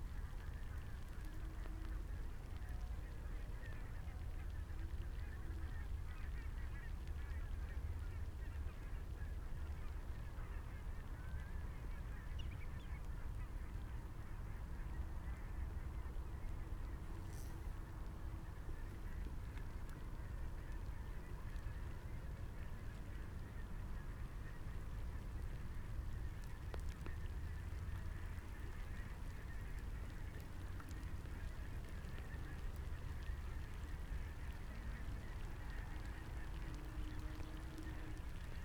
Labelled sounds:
Pink-footed Goose (Anser brachyrhynchus)